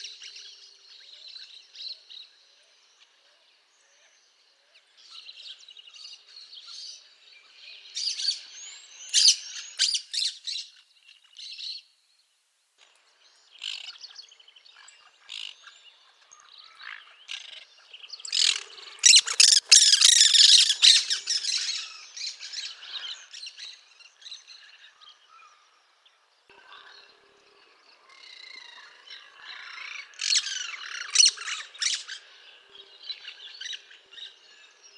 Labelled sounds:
Cliff Parakeet (Myiopsitta luchsi)
- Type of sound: call